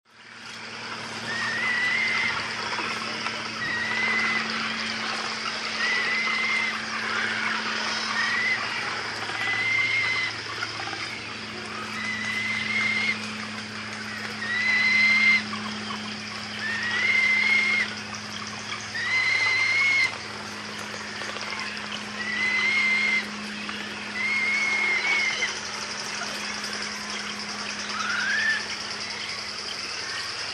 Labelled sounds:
Magnificent Frigatebird (Fregata magnificens)
- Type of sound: call, song
- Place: Isla de los Pájaros - El Morro, Guayas, Ecuador
- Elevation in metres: 20
- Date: 2014-07-07 12:00
- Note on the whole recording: La isla alberga una población reproductiva de miles de individuos de la especie, lamentablemente la mayor parte del territorio del sector esta convertido en piscinas de producción de camarón